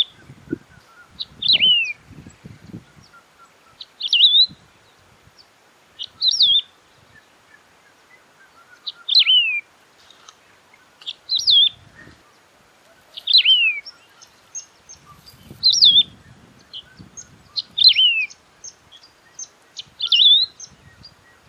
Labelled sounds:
Wedge-tailed Grass Finch (Emberizoides herbicola)
- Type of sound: song